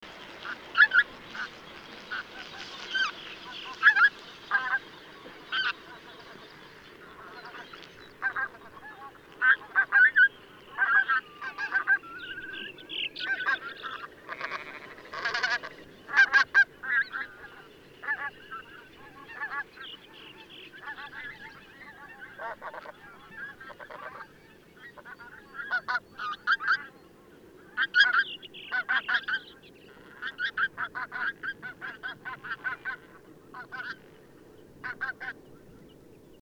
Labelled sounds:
Pink-footed Goose (Anser brachyrhynchus)
- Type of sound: Call
- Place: Stöng, Mývatn, Iceland
- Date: 2011-05-30 04:23